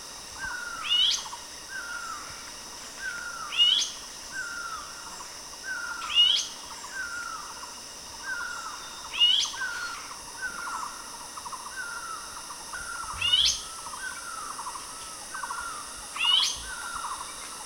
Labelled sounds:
Olive Bulbul (Iole viridescens)
- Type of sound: call
- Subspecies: cinnamomeoventris
- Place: Phanoenthung km 26, Kaengkrachan NP, Thailand
- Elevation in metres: 900
- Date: 2014-03-13 15:30
- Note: A few birds up in bamboo, at km 28 along road to summit